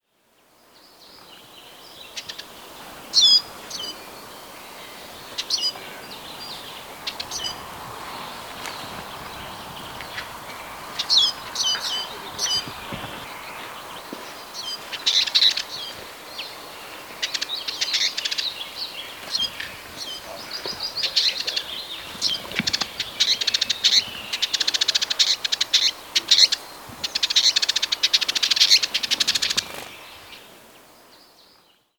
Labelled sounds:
Eurasian Siskin (Spinus spinus)
- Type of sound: call, song
- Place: Särna, Dalarna, Sweden
- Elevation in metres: 440
- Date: 2015-06-02 07:00